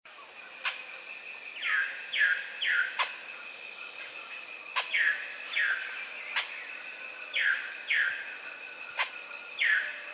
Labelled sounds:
Peruvian Recurvebill (Syndactyla ucayalae)
- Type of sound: call
- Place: Parque Estadual Chandless, Santa Rosa do Purus, Acre, Brazil
- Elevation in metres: 220
- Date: 2008-08-06 9:30
- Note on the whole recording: DCB 627-19, natural and after play-back